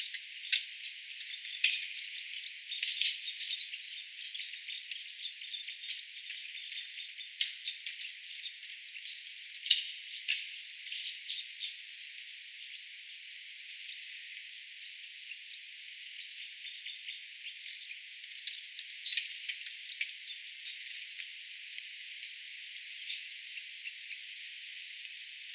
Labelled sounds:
Red Crossbill (Loxia curvirostra)
- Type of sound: song